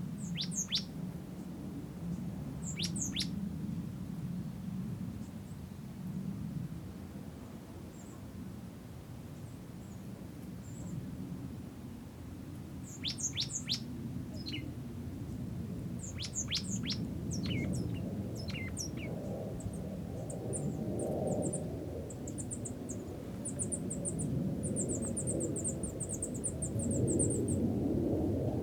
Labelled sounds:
Oak Titmouse (Baeolophus inornatus)
- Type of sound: song